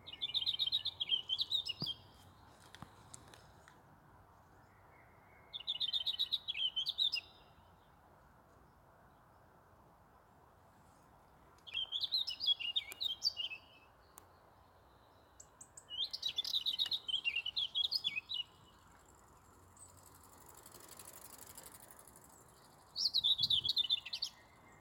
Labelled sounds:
Common Whitethroat (Curruca communis)
- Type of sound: song